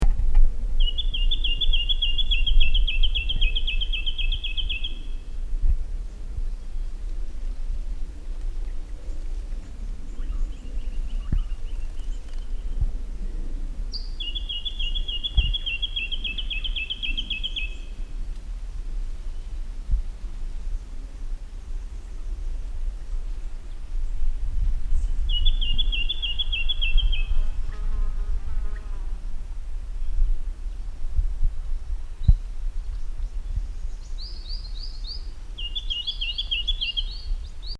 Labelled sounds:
Jacky Winter (Microeca fascinans)
- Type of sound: song
- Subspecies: fascinans
- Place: Mogo Creek, Yengo National Park, New South Wales, Australia
- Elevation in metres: 240